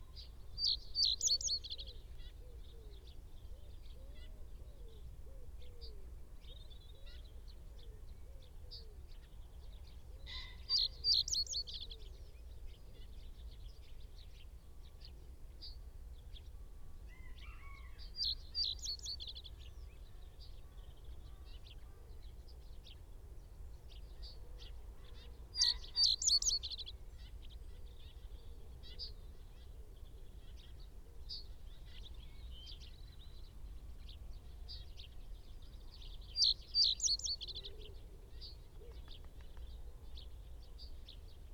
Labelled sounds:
Common Reed Bunting (Emberiza schoeniclus)
- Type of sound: song